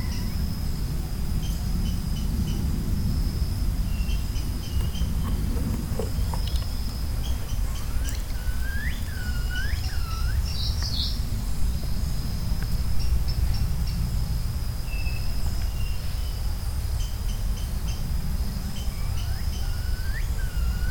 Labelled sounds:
Northern Barred Woodcreeper (Dendrocolaptes sanctithomae)
- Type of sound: masl approx song